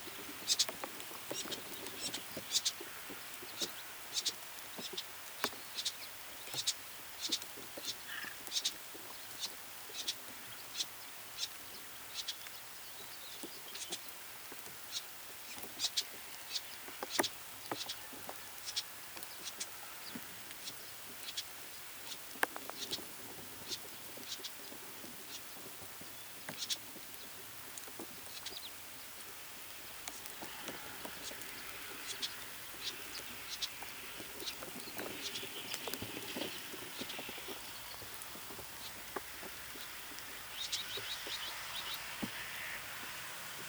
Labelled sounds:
Common Whitethroat (Curruca communis)
- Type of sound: begging call